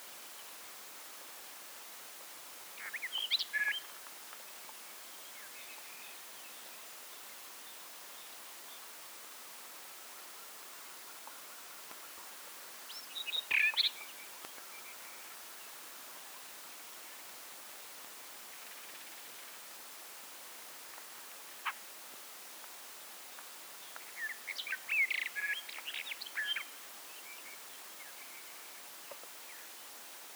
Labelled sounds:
Barred Warbler (Curruca nisoria)
- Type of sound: song